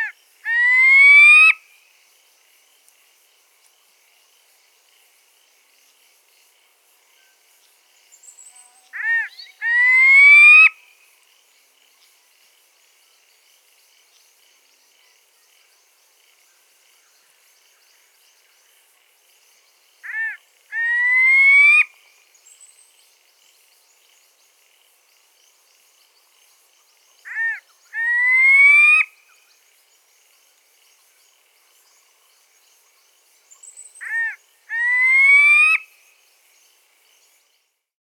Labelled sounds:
Brown Quail (Synoicus ypsilophorus)
- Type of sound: song